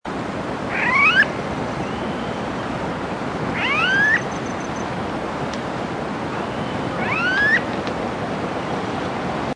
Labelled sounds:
Smooth-billed Ani (Crotophaga ani)
- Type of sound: call
- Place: Porteiras, Altinho, Pernambuco, Brazil
- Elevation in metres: 460
- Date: 2005-12-25 17:29